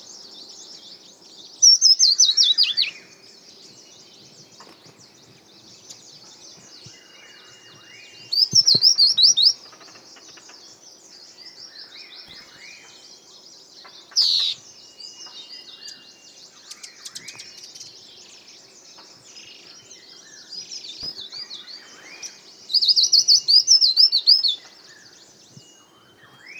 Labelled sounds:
Rufous-winged Fulvetta (Schoeniparus castaneceps)
- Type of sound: call, song
- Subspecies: exul
- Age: adult
- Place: Ang Ka Summit Trail, Doi Inthanon National Park, Thailand
- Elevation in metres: 2500
- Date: 2024-02-27 06:30